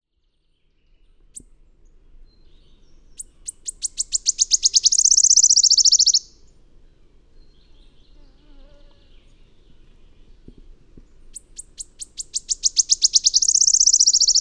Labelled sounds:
Wood Warbler (Phylloscopus sibilatrix)
- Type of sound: song
- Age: adult
- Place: Bornsjön, Salem, Stockholms län, Sweden
- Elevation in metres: 20
- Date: 2020-05-27 09:00